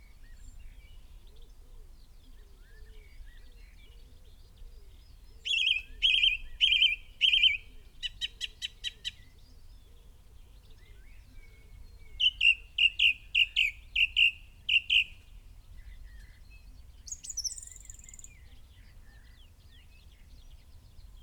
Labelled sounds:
Song Thrush (Turdus philomelos)
- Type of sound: song